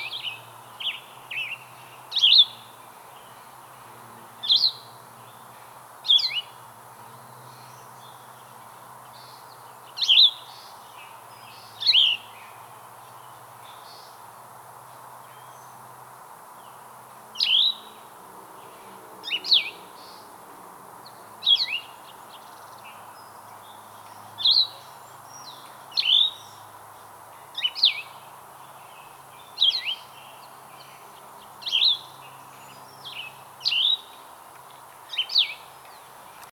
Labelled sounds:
Cassin's Vireo (Vireo cassinii)
- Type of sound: song